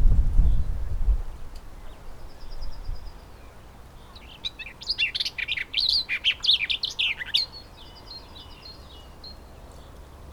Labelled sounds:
Barred Warbler (Curruca nisoria)
- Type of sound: song